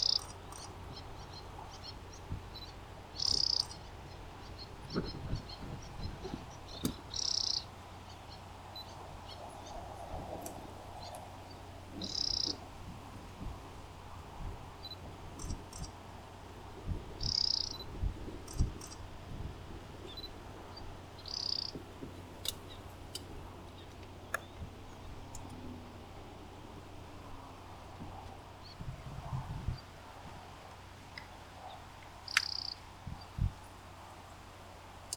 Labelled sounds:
Delicate Prinia (Prinia lepida)
- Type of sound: call